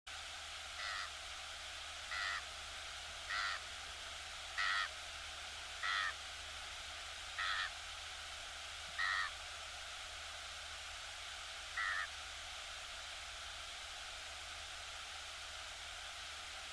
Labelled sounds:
Slender-billed Gull (Chroicocephalus genei)
- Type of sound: call
- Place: salinas de bonanza, sanlúcar de barrameda, cádiz, andalucía, Spain
- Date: 2016-08-07